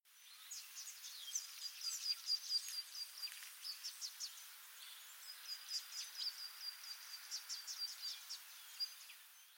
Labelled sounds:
Karoo Prinia (Prinia maculosa)
- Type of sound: song
- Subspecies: maculosa
- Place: Kirstenbosch Botanical Garden, Cape Town, Western Cape, South Africa
- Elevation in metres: 130
- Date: 2016-11-12 09:00
- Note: Singing quite distantly